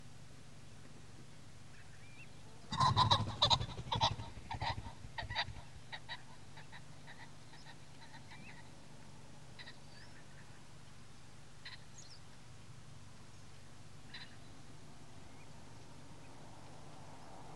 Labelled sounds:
Common Pheasant (Phasianus colchicus)
- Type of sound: call
- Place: Ballyvoge, Cork, County Cork, Ireland
- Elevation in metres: 20
- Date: 2022-08-17 07:00